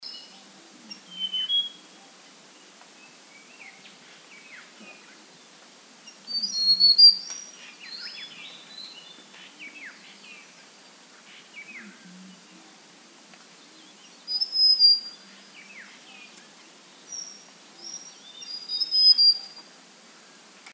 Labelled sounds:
Mountain Tailorbird (Phyllergates cucullatus)
- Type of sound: song
- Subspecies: riedeli
- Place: Gunung Ambang, Sulawesi, Indonesia
- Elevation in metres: 1300
- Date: 2014-08-18 07:34